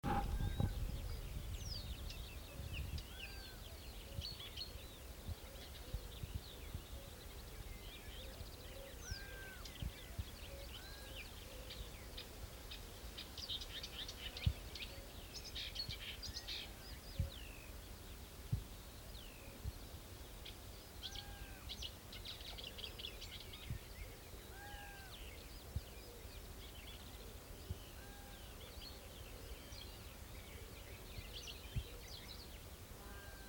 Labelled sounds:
Marsh Warbler (Acrocephalus palustris)
- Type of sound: song
- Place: Strängnäs Municipality, Södermanlands län, Sweden
- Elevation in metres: 10
- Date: 2020-06-27 08:07